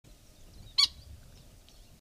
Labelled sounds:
Common Moorhen (Gallinula chloropus)
- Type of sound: call
- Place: brazo del este, sevilla, andalucía, Spain
- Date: 2016-01-22